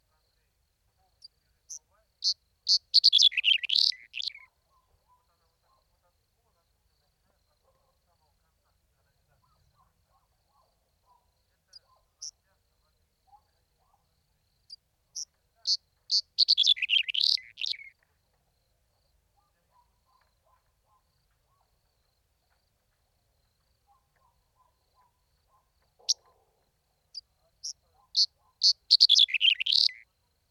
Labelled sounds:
Red-headed Bunting (Emberiza bruniceps)
- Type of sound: song
- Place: Topar Village, Almaty Province, Kazakhstan
- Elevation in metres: 360
- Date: 2014-05-17 19:00